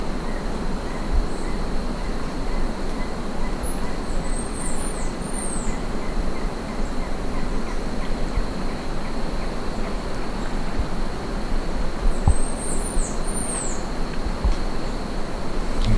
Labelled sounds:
Chestnut-capped Brushfinch (Arremon brunneinucha)
- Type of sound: song
- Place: Huicungo, Mariscal Cáceres Province, San Martin, Peru
- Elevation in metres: 2200
- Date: 2022-07-14 18:00